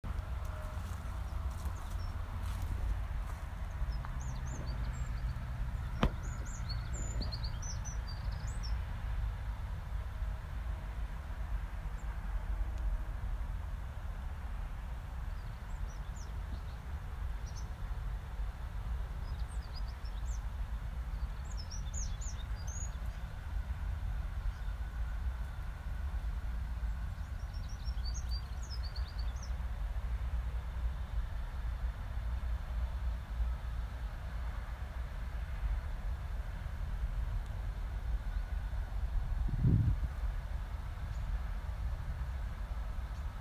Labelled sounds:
Great Tit (Parus major)
- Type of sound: call
- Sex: male
- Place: Warszawa, Warszawa, mazowieckie, Poland
- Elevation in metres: 100
- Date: 2017-11-16 16:00
- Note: Imitation of Troglodytes troglodytes song